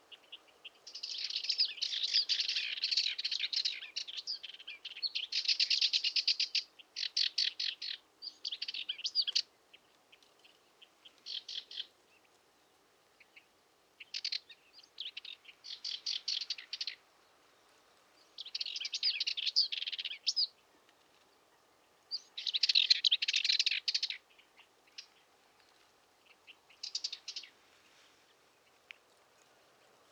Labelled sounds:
Sardinian Warbler (Curruca melanocephala)